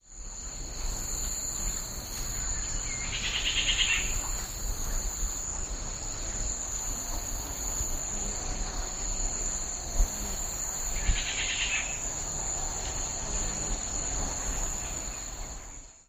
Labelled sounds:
White-rumped Triller (Lalage leucopygialis)
- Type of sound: call
- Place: Palolo, Sulawesi Tengah, Indonesia
- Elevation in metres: 600
- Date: 2012-06-20 18:30